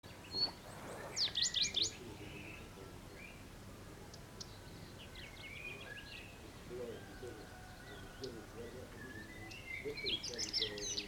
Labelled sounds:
Common Redstart (Phoenicurus phoenicurus)
- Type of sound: song
- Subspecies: samamisicus
- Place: Cəngəmiran, Lerik, Ardabil Province, Azerbaijan
- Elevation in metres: 1100
- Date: 2019-04-07 06:30